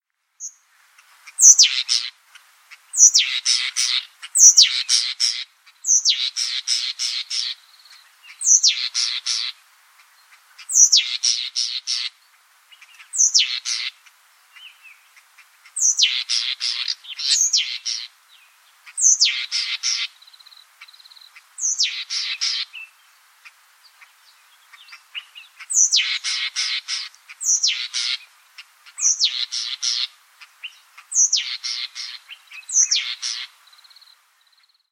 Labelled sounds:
Southern Black Tit (Melaniparus niger)
- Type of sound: call
- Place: Southwell, near Kenton on Sea, Eastern Cape, South Africa
- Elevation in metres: 200
- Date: 2018-04-14 10:05
- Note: Calling from a small tree in fairly open bush